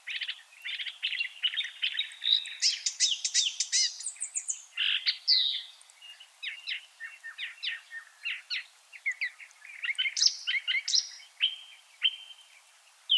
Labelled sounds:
Marsh Warbler (Acrocephalus palustris)
- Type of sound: song